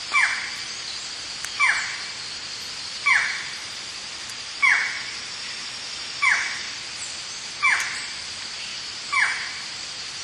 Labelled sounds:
Barred Forest Falcon (Micrastur ruficollis)
- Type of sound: call